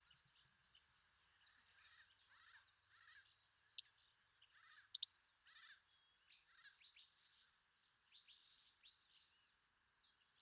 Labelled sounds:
Botteri's Sparrow (Peucaea botterii)
- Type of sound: song, subsong
- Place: San Lorenzo Cacaotepec, San Lorenzo Cacaotepec, Oaxaca, Mexico
- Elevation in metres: 1600
- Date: 2021-08-22 09:00